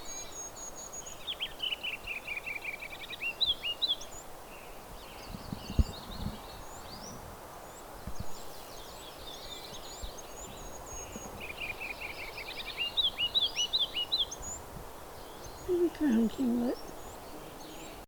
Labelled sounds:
Ruby-crowned Kinglet (Corthylio calendula)
- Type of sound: song